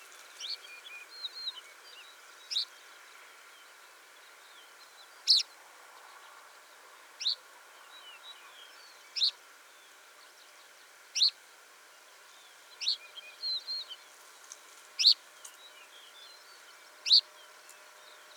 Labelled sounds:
Richard's Pipit (Anthus richardi)
- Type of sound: call, flight call, two types of calls in flight
- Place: Slyudyansky District, Irkutskaya oblast', Russian Federation
- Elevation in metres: 460
- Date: 2019-06-19 06:00